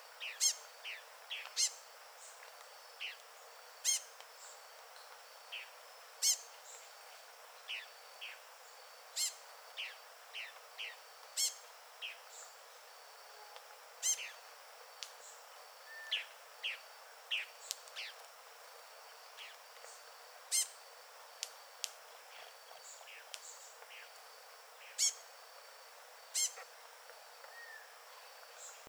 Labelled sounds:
Rufous-headed Tanager (Hemithraupis ruficapilla)
- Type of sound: call